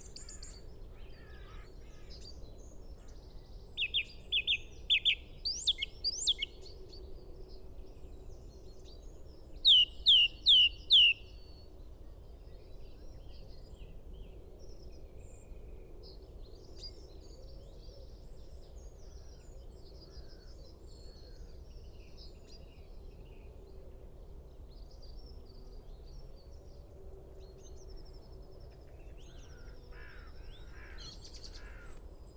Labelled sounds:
Song Thrush (Turdus philomelos)
- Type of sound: song